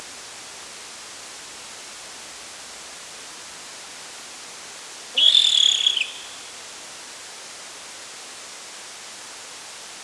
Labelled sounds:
Water Rail (Rallus aquaticus)
- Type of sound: flight call, nocturnal flight call
- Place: Włodawa (near Wlodawa), włodawski, lubelskie, Poland
- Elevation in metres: 170
- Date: 2019-03-20 09:00